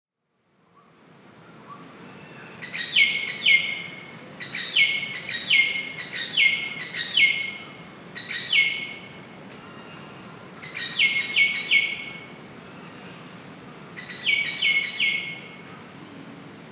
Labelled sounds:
Spangled Drongo (Dicrurus bracteatus)
- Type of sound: call
- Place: near Malagufuk, Klasow Valley, Sorong, Papua Barat, Indonesia
- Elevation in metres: 100
- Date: 2019-08-17 08:30